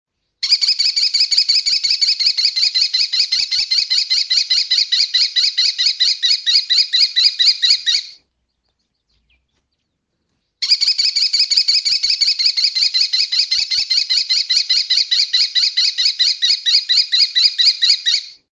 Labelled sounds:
American Kestrel (Falco sparverius)
- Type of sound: alarm call
- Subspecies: cinnamominus
- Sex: female
- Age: adult
- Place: Chile Central, Chile
- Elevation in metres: 50
- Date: 2021-09-15 15:30